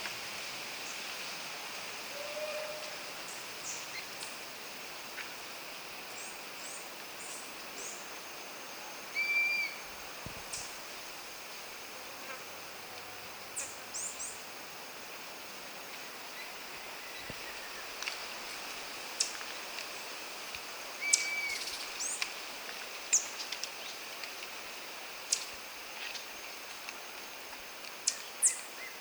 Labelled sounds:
Dusky-capped Flycatcher (Myiarchus tuberculifer)
- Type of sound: call